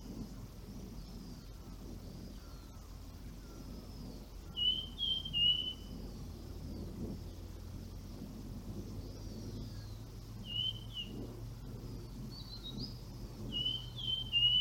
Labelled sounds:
Rusty-fronted Barwing (Actinodura egertoni)
- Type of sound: call